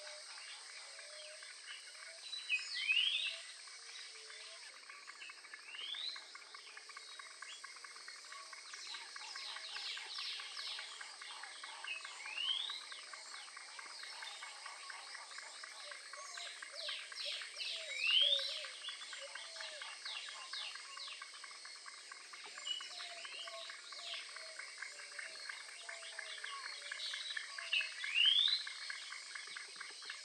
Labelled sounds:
Cinnamon-bellied Saltator (Saltator grandis)
- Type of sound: song